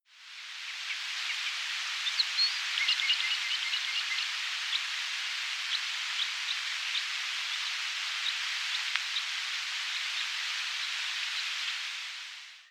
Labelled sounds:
Red Crossbill (Loxia curvirostra)
- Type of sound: flight call, song
- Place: Terletse heide, Rozendaal, Gelderland, Netherlands
- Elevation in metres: 10
- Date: 2016-10-31 12:01
- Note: I heard multiple strophes of song varied with flight calls. Unfortunately i was only able to record one with my phone. This is a type C bird, common to breed in the Netherlands. Thanks to Thijs Fijen voor identification of the song and type